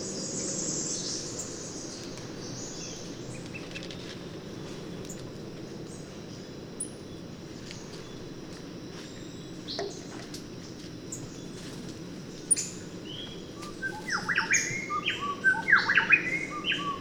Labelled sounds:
Whiskered Wren (Pheugopedius mystacalis)
- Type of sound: song